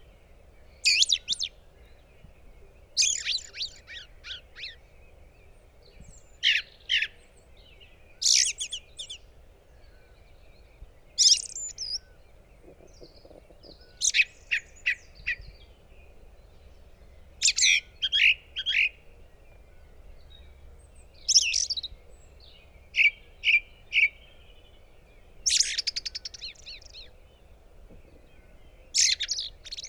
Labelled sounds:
Ring Ouzel (Turdus torquatus)
- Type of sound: song